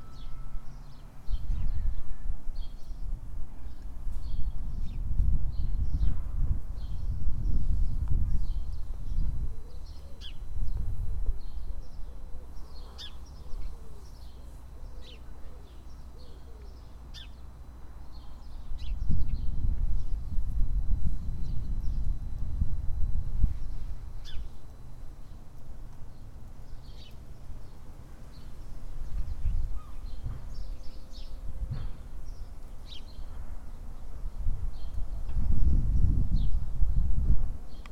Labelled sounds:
House Sparrow (Passer domesticus)
- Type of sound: call